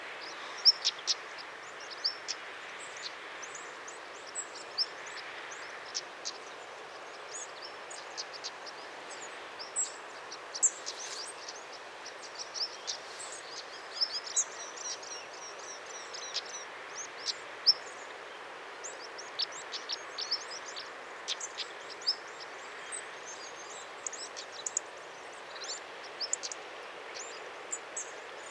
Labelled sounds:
European Stonechat (Saxicola rubicola)
- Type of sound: call
- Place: Île-de-Sein, Finistère, Bretagne, France
- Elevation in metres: 0
- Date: 2019-10-12 09:00